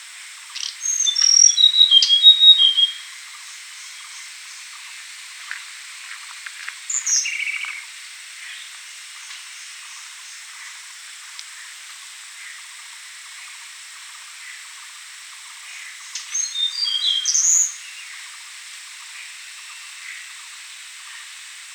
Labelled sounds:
Hill Blue Flycatcher (Cyornis whitei)
- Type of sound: song
- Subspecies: whitei
- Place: Mae Fah Luang Arboretum (near Tambon Mae Fa Luang), Mae Fa Luang District, Chang Wat Chiang Rai, Thailand
- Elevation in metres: 1500
- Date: 2023-04-13 17:12